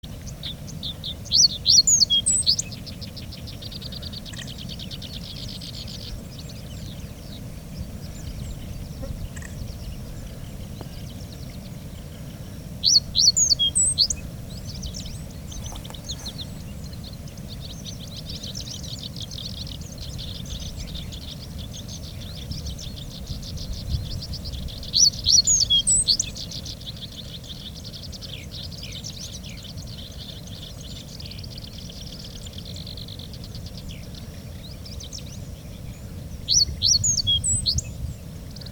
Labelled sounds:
Meadow Bunting (Emberiza cioides)
- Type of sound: song
- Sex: male
- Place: Khasanskiy rayon, Primorskiy kray, Russian Federation
- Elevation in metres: 130
- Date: 2015-05-27 10:00